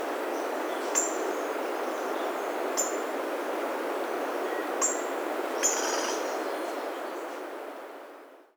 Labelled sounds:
Crimson-bellied Woodpecker (Campephilus haematogaster)
- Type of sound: call
- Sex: male
- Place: Pichincha: ridge between Río Mindo and Río Nambillo, 3 km SE Mindo, Ecuador
- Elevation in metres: 1600
- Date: 2023-01-07 08:00